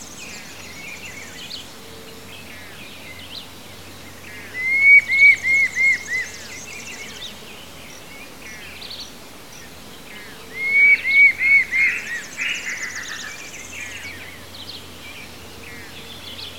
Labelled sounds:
Red-billed Scythebill (Campylorhamphus trochilirostris)
- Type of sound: song